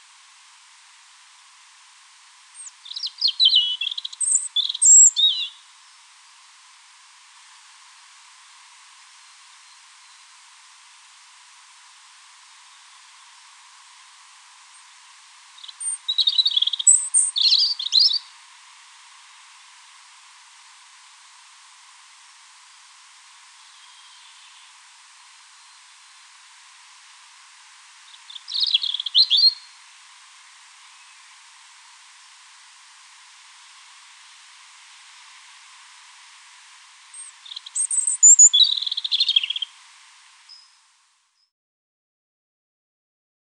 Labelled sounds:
European Robin (Erithacus rubecula)
- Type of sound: song